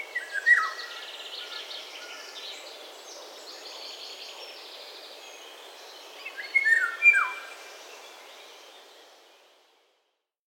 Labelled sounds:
Eurasian Golden Oriole (Oriolus oriolus)
- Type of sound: song